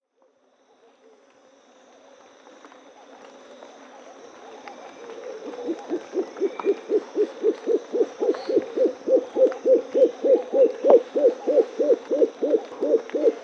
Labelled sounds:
Speckled Pigeon (Columba guinea)
- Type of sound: song
- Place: Abca's River Lodge, Gambia
- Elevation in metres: 10
- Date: 2021-11-26 07:10